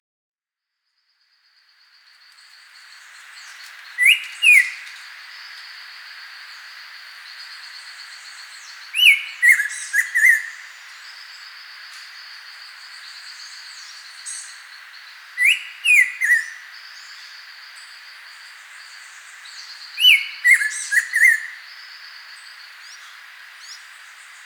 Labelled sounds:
Black-throated Grosbeak (Saltator fuliginosus)
- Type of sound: song
- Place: Guarau, Peruibe, Sao Paulo, Brazil
- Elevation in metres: 10
- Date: 2020-11-03 09:00
- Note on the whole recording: Hi-pass filtered song. A few clicks removed before and during first burst